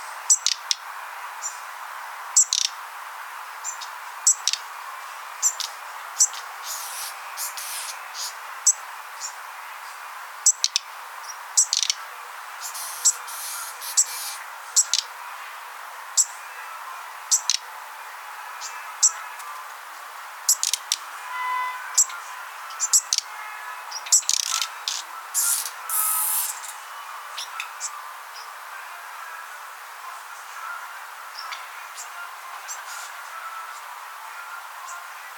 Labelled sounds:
Black Redstart (Phoenicurus ochruros)
- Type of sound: call